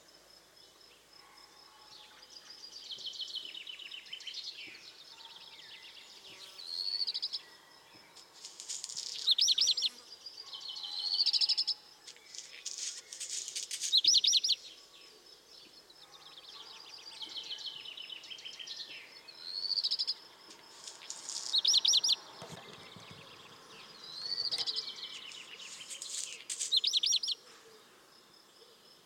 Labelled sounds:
Black Redstart (Phoenicurus ochruros)
- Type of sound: song